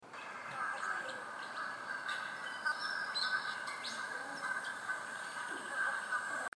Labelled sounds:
Little Pied Cormorant (Microcarbo melanoleucos)
- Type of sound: call
- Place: Tweed Heads South, New South Wales, Australia
- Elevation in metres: 0
- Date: 2012-08-23 09:00